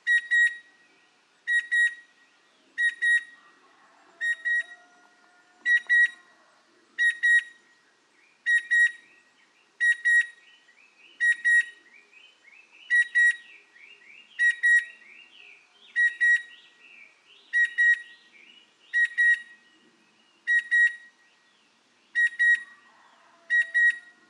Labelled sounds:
Chestnut-winged Cuckoo (Clamator coromandus)